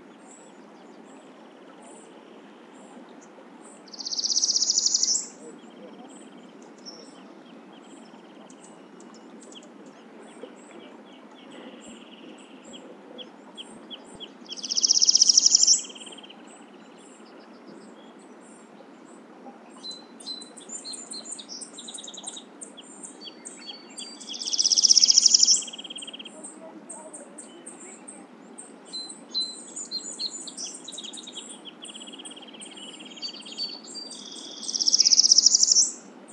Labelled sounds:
Northern Parula (Setophaga americana)
- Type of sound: song